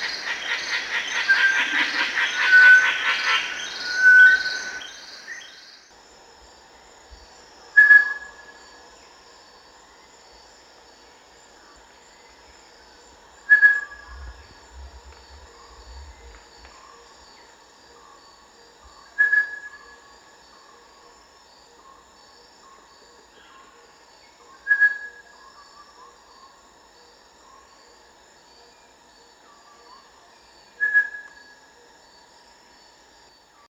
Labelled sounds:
Bornean Black Magpie (Platysmurus aterrimus)
- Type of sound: song